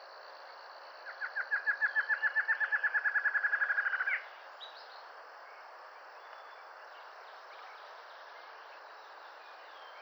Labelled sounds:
Barred Antshrike (Thamnophilus doliatus)
- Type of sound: song
- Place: Аројо Секо, Xico, Veracruz, Mexico
- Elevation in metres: 1400
- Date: 2023-07-12 06:59